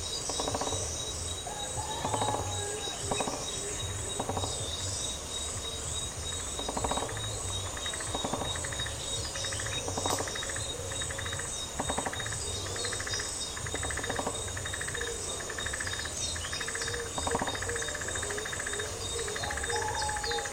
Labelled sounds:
Fire-bellied Woodpecker (Chloropicus pyrrhogaster)
- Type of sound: drumming